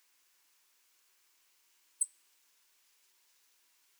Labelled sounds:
Song Thrush (Turdus philomelos)
- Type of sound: nocturnal flight call
- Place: Rødbyhavn, Denmark
- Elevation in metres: 0
- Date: 2010-03-20 00:37